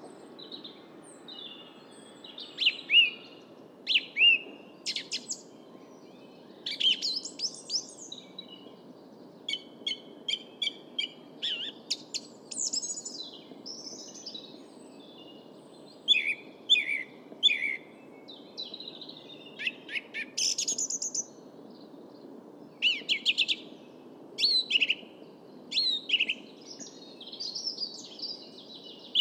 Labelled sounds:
Song Thrush (Turdus philomelos)
- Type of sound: song